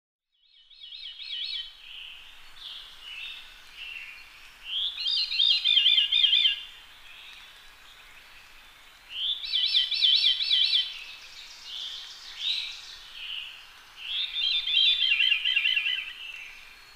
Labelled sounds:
Veery (Catharus fuscescens)
- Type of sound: song
- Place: Skippack (near Collegeville), Montgomery County, Pennsylvania, United States
- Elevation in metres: 40
- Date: 2015-05-17 06:10